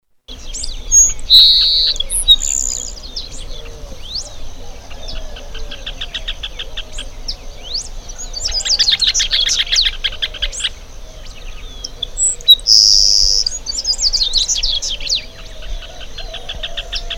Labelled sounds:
Grassland Sparrow (Ammodramus humeralis)
- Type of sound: song
- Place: Miramar, San Justo, Córdoba, Argentina
- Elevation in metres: 80
- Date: 2004-12-18 15:30